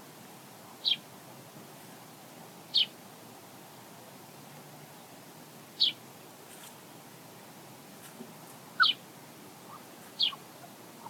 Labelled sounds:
Eurasian Tree Sparrow (Passer montanus)
- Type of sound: call